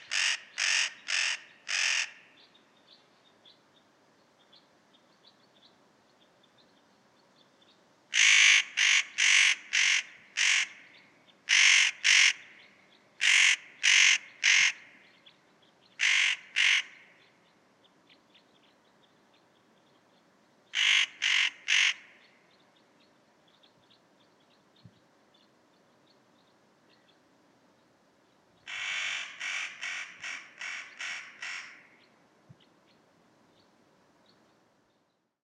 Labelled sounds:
Spotted Nutcracker (Nucifraga caryocatactes)
- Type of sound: call